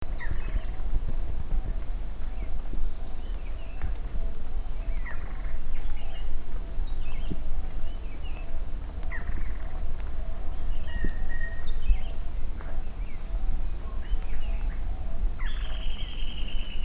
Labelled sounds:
Uniform Antshrike (Thamnophilus unicolor)
- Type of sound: subsong
- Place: Distrito Metropolitano de Quito, Pichincha, Parroquia Nanegalito, Nueva Granada, Hacienda Los Yumbos, Ecuador
- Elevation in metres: 1600
- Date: 2020-08-16 07:11